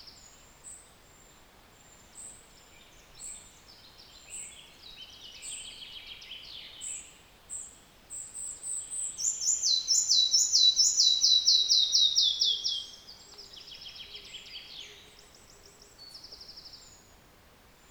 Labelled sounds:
Red-breasted Flycatcher (Ficedula parva)
- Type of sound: song